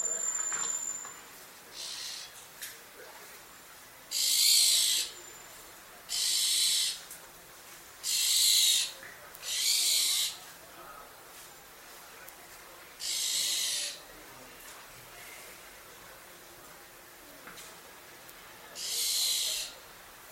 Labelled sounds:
Iberian Magpie (Cyanopica cooki)
- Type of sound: call